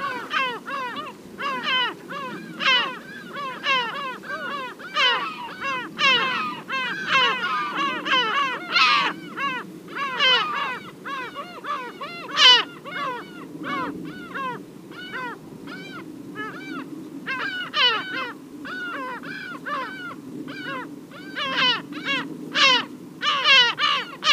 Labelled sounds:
Caspian Gull (Larus cachinnans)
- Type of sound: alarm call